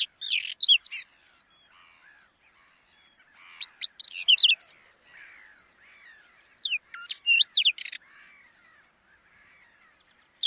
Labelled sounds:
Whinchat (Saxicola rubetra)